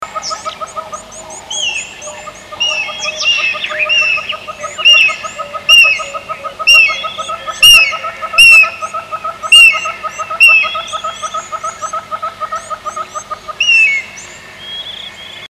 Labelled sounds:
African Grey Hornbill (Lophoceros nasutus)
- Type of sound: call
- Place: Hoedspruit, South Africa
- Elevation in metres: 550
- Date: 2020-04-14 06:00